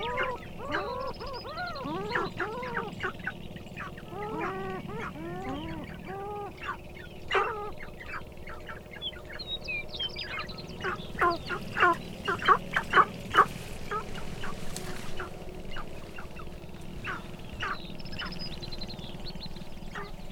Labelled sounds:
Sharp-tailed Grouse (Tympanuchus phasianellus)